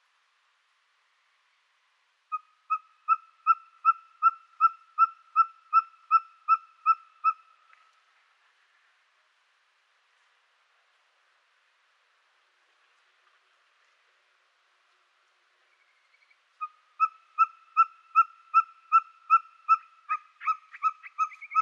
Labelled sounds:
Ferruginous Pygmy Owl (Glaucidium brasilianum)